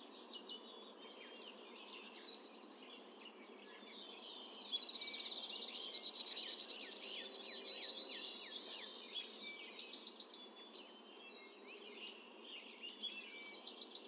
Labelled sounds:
Prairie Warbler (Setophaga discolor)
- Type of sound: song